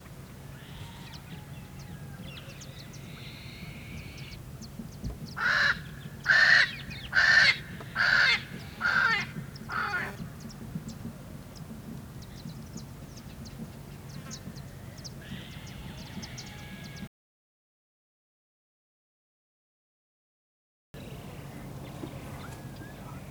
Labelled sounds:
Clapperton's Spurfowl (Pternistis clappertoni)
- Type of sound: call, song
- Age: adult
- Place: University Campus, Maiduguri, Borno, Nigeria
- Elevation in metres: 320
- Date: 2024-01-12 17:00